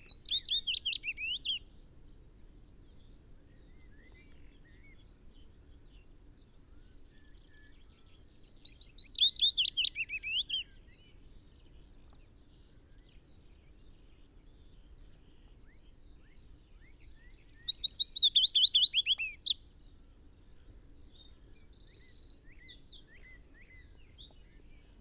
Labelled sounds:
Willow Warbler (Phylloscopus trochilus)
- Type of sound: song